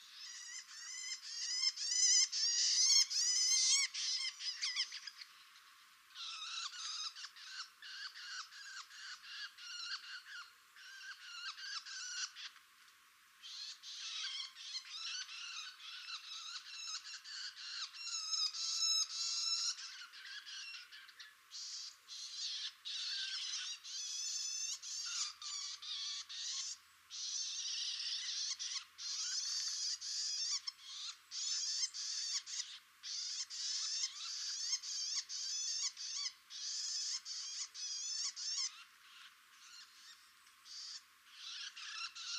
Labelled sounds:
Red-backed Shrike (Lanius collurio)
- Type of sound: call